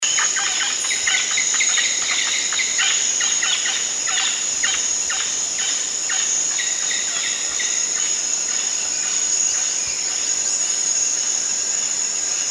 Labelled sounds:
Red-lored Amazon (Amazona autumnalis)
- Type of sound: flight call
- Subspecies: salvini
- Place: La Marea, Darien, Panama
- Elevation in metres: 100
- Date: 2009-01-21
- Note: Several birds flying over primary jungle